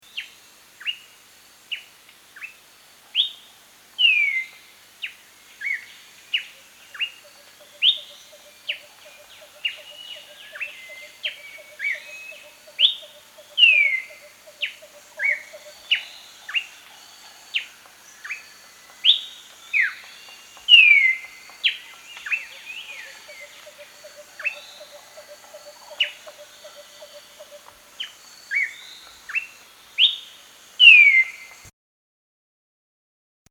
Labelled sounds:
Horsfield's Babbler (Malacocincla sepiaria)
- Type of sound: song
- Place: Malaysia Taman Negara, Pahang, Malaysia